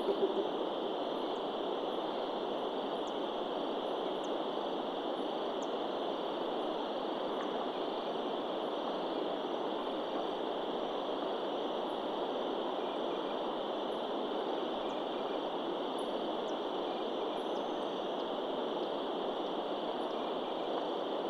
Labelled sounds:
Usambara Eagle-Owl (Bubo vosseleri)
- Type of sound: song